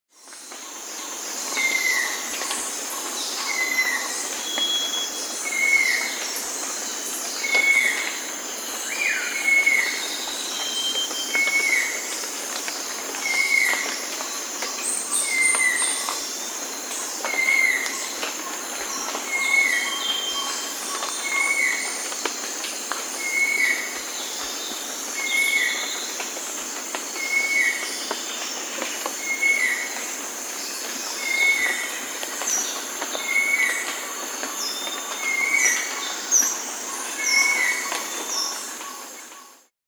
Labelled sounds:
Rufous-crowned Antpitta (Pittasoma rufopileatum)
- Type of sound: song
- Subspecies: rufopileatum
- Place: Esmeraldas: Playa de Oro, foothill zone ca. 7 km E of village, Río Santiago, Ecuador
- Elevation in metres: 130
- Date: 1997-04-30